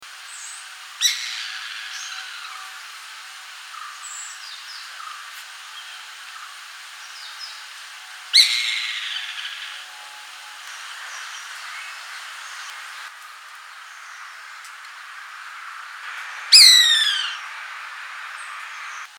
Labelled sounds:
Indian Pitta (Pitta brachyura)
- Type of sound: alarm call
- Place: Periyar River, W of Hornbill Camp, Ernakulam, Kerala, India
- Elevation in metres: 50
- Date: 2016-02-02 15:26